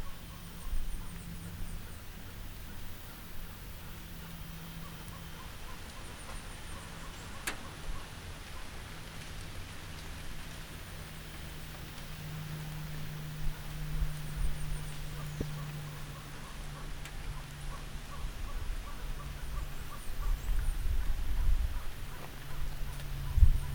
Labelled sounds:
Slaty-tailed Trogon (Trogon massena)
- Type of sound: song